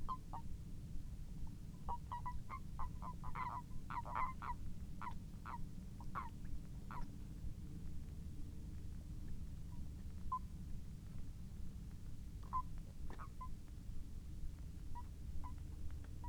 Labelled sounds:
Common Toad (Bufo bufo)
- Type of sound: advertisement call